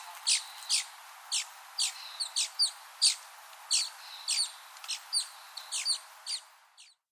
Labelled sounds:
Dusky-tailed Antbird (Drymophila malura)
- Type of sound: call
- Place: Parque Estadual Intervales, SP, Brazil
- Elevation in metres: 800
- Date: 2016-09-10 07:00